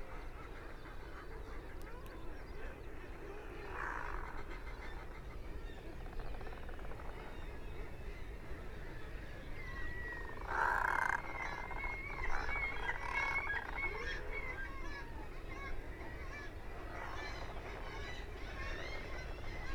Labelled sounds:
Razorbill (Alca torda)